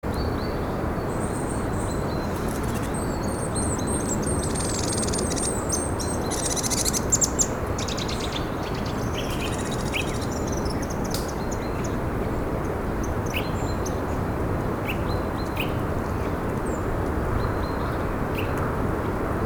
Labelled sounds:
Eurasian Nuthatch (Sitta europaea)
- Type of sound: call
- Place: Cheboksary, gorod Cheboksary, Республика Чувашская - Чувашия, Russian Federation
- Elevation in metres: 190
- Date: 2014-03-14 12:00